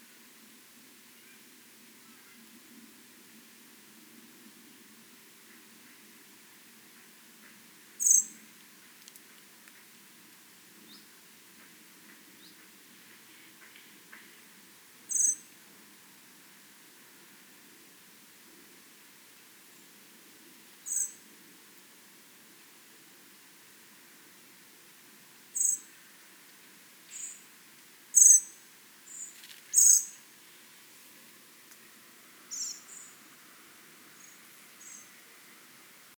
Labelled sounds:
Common Blackbird (Turdus merula)